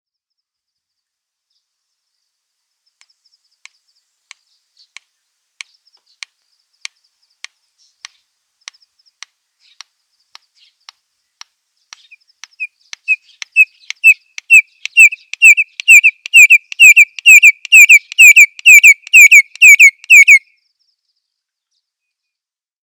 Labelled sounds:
Red-crested Korhaan (Lophotis ruficrista)
- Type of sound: song
- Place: Kruger Park, Ehlanzeni District Municipality, Mpumalanga, South Africa
- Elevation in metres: 320
- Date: 2022-12-20 06:00